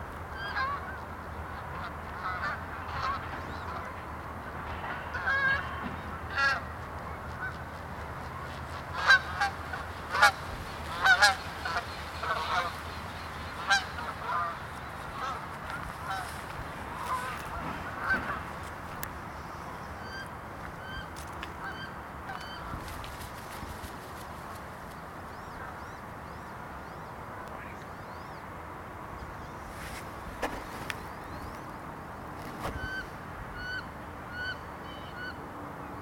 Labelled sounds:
Wood Duck (Aix sponsa)
- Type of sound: call